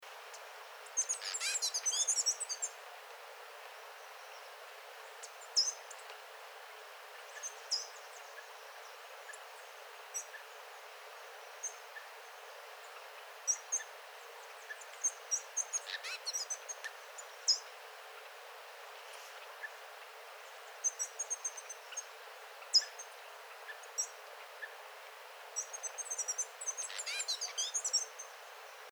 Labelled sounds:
Buff-throated Warbling Finch (Microspingus lateralis)
- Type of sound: call, song
- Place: Parna Caparaó, Alto Caparaó, Minas Gerais, Brazil
- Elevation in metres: 1600
- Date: 2014-07-04 09:30
- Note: A flock (5 birds) foraging . Cloud forest in Trilha do Aurélio